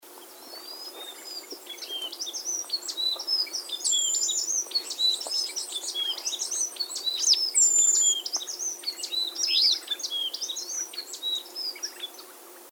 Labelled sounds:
Timberline Wren (Thryorchilus browni)
- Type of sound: song
- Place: Cerro de la Muerte, Km 70, San Jose Prov., Costa Rica
- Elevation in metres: 3350
- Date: 2001-03-23 09:00
- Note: Song from stunted growth with thick bamboo nearing summit of peak